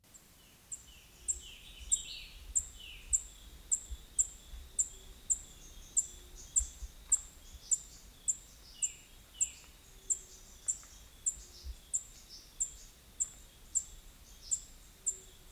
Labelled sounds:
Bronzy Inca (Coeligena coeligena)
- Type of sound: song
- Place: Hacienda Termópilas, El Laurel, Neira, Caldas, Colombia
- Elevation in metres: 2250
- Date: 2002-02-25